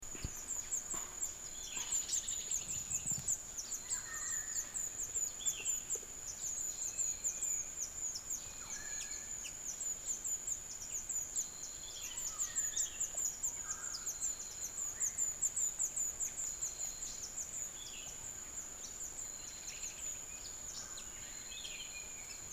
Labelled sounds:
Small Minivet (Pericrocotus cinnamomeus)
- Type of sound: call
- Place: Prey Srorng Community Forest, Oddar Meanchey Province, Cambodia
- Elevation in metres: 60
- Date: 2010-11-19 07:30